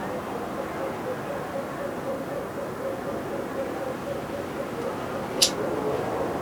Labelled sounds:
Speckled Pigeon (Columba guinea)
- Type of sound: song
- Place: Pawaga Road, lodging, Iringa town, Tanzania
- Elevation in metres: 1600
- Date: 2018-10-28 18:16
- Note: Volume increased as well as noise reduction applied using Audacity